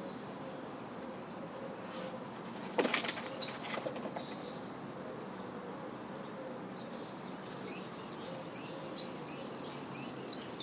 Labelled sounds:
Common Swift (Apus apus)
- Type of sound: call